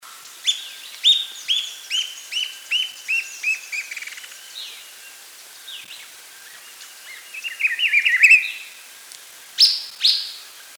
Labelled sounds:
Olivaceous Woodcreeper (Sittasomus griseicapillus)
- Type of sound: song
- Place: Road to Remanso, Lençóis, Chapada Diamantina, BA, Brazil
- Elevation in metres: 400
- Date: 1997-07-19 06:51
- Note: Lowland forest. This is Song A in our DVD-ROM 'Birds of Brazil'